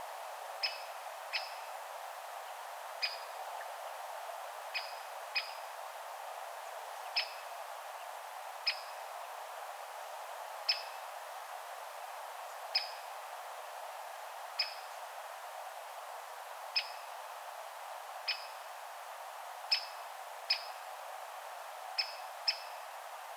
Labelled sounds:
Great Spotted Woodpecker (Dendrocopos major)
- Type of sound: call